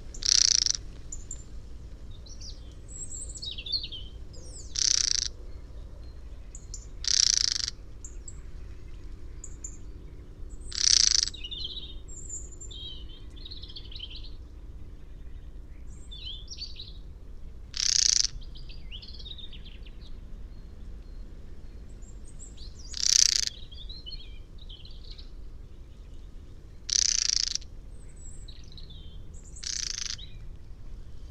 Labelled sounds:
Mistle Thrush (Turdus viscivorus)